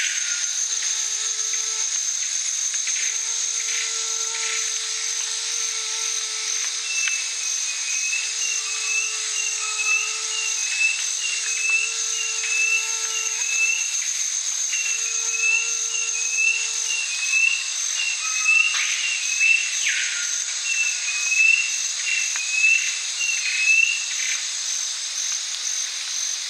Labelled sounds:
Banded Antbird (Dichrozona cincta)
- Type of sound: song